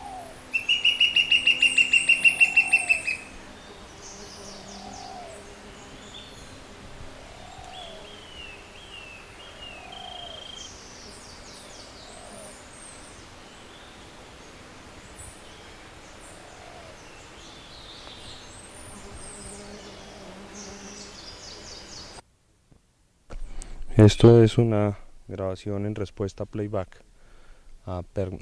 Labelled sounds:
Western Fire-eye (Pyriglena maura)